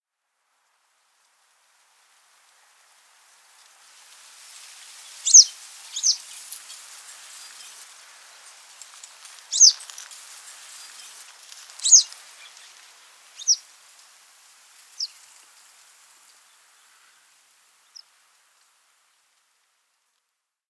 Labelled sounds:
Western Yellow Wagtail (Motacilla flava)
- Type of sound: flight call
- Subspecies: flava
- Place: Caio, Cacheu, Guinea-Bissau
- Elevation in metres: 0
- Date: 2020-01-17 16:36